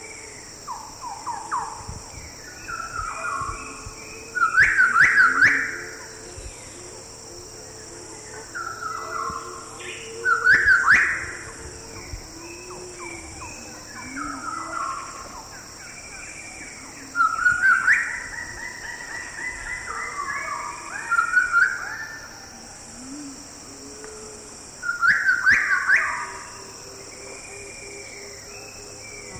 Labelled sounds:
Rusty Pitohui (Pseudorectes ferrugineus)
- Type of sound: song